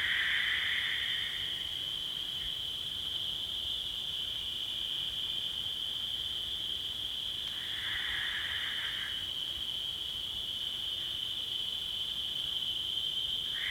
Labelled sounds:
Mottled Owl (Strix virgata)